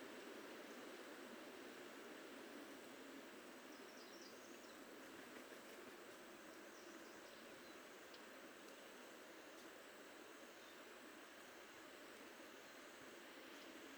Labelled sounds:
American Crow (Corvus brachyrhynchos)
- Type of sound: call